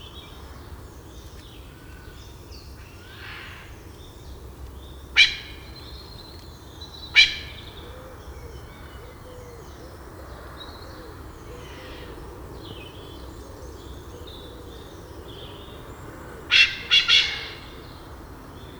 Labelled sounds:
Lady Amherst's Pheasant (Chrysolophus amherstiae)
- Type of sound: call